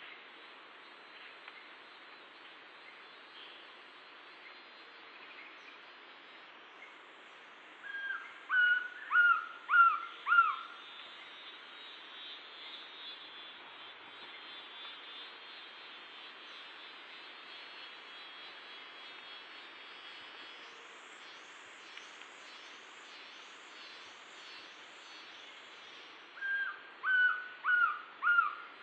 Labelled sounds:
Black-throated Trogon (Trogon rufus)
- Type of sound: song